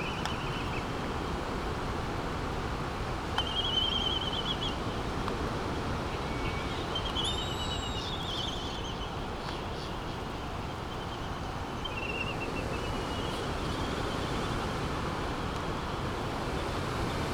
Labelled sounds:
Laysan Albatross (Phoebastria immutabilis)
- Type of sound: display